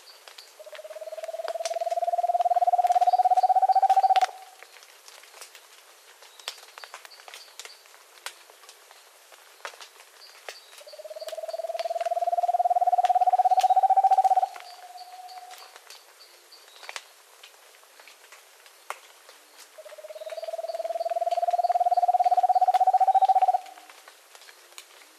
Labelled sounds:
Undulated Antpitta (Grallaria squamigera)
- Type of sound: song